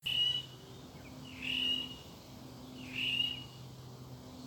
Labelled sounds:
Varied Triller (Lalage leucomela)
- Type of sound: song
- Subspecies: rufiventris
- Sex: male
- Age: adult
- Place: Moth Block (Casuarina Coastal Reserve Land Care Group) (near Tiwi), Darwin Municipality, Northern Territory, Australia
- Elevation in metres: 10
- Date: 2021-09-10 08:17